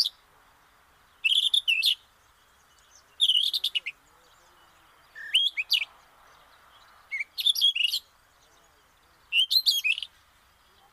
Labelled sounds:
Rufous-tailed Scrub Robin (Cercotrichas galactotes)
- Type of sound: song